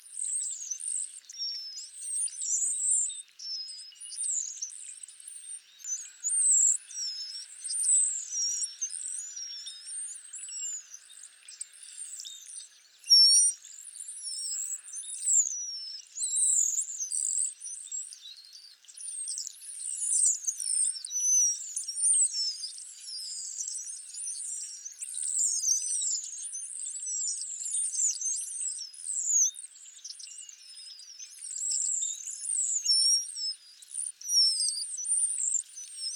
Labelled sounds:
Bronzed Cowbird (Molothrus aeneus)
- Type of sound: song
- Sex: male
- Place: Iztapalapa (near Ciudad de México), Ciudad de México, Mexico
- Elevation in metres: 2200
- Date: 2022-04-01 08:00
- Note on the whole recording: wildtronics mono amplified Tascam Dr05 in a group and several brown-headed Cowbird around